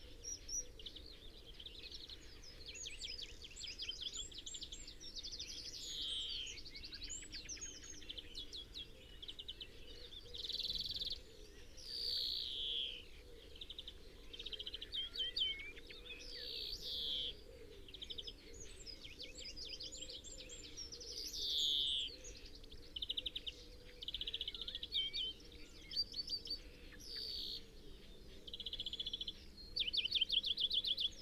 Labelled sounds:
European Greenfinch (Chloris chloris)